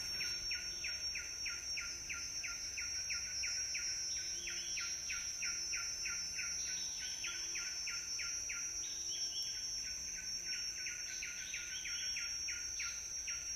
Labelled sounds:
Pin-striped Tit-Babbler (Mixornis gularis)
- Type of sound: call, song
- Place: Taman Negara National Park, Pahang, Malaysia
- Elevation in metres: 110
- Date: 2016-08-09 9:49